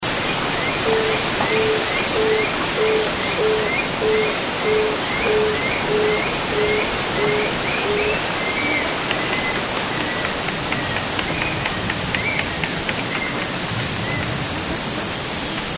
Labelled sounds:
Five-colored Barbet (Capito quinticolor)
- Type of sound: song
- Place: Humedal de Yalare, south of San Lorenzo, Esmeraldas, Ecuador
- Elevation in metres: 30
- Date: 2007-04-03 16:30